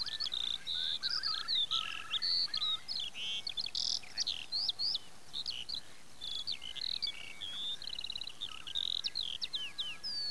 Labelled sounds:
Eurasian Skylark (Alauda arvensis)
- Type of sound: dawn song